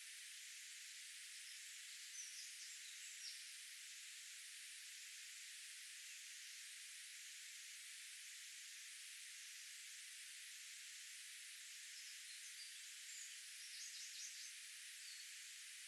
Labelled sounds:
Eurasian Wren (Troglodytes troglodytes)